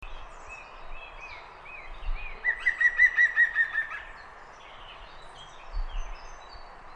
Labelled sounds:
European Green Woodpecker (Picus viridis)
- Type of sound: song
- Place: Königstuhl Heidelberg, Germany
- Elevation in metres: 550
- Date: 2017-07-27 06:30